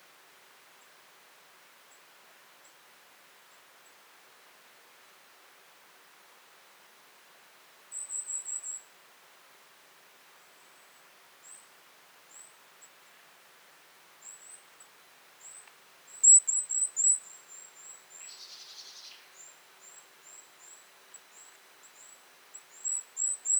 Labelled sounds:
Goldcrest (Regulus regulus)
- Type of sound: call